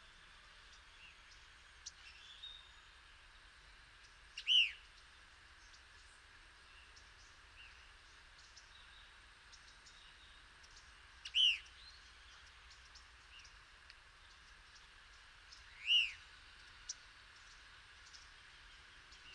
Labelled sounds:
Cassin's Kingbird (Tyrannus vociferans)
- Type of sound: call